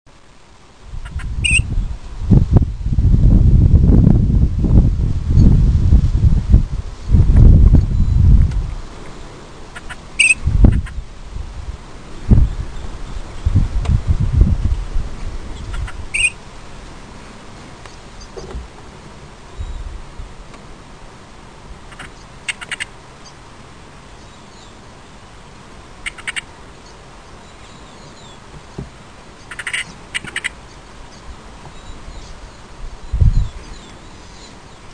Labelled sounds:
Chilean Mockingbird (Mimus thenca)
- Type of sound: call
- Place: Lago Penuelas, V region, Chile
- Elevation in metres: 50
- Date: 2010-10-31 16:25